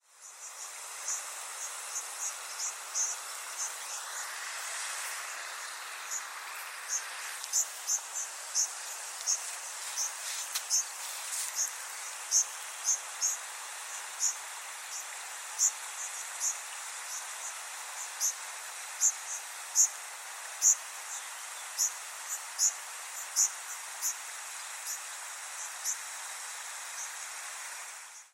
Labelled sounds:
European Serin (Serinus serinus)
- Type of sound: begging call, call
- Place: Estuário do Âncora, Caminha, Viana do Castelo, Portugal
- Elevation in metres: 0
- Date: 2022-08-06 9:27